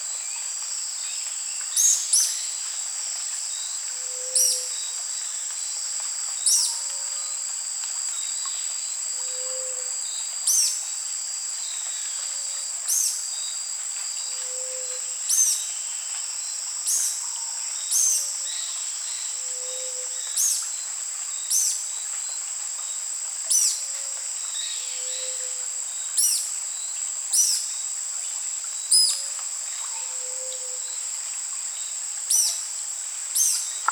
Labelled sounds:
Orange-eyed Flatbill (Tolmomyias traylori)
- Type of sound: call
- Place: Sani Lodge, Sucumbíos, Ecuador
- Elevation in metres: 240
- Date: 2019-05-07 08:30